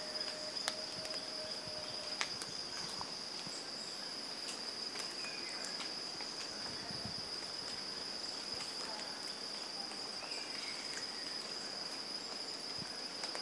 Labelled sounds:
Cinnamon Flycatcher (Pyrrhomyias cinnamomeus)
- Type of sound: song